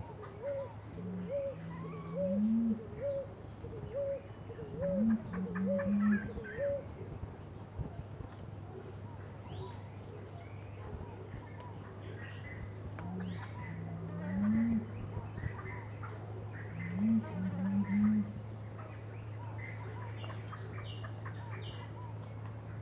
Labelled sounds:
Crestless Curassow (Mitu tomentosum)
- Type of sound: song